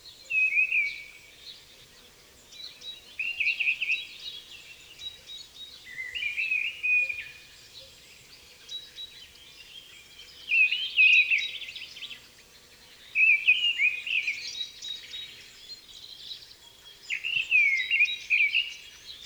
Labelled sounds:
Mistle Thrush (Turdus viscivorus)
- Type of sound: song
- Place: Arrondissement de Prades (near Arboussols), Pyrénées-Orientales, Occitanie, France
- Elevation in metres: 550
- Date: 2021-03-28 08:04